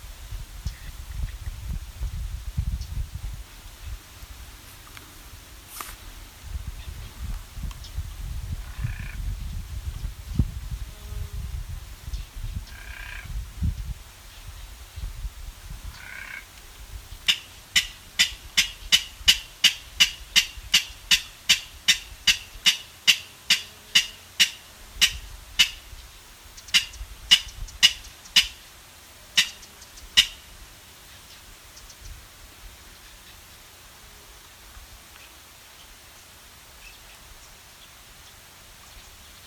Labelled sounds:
King Rail (Rallus elegans)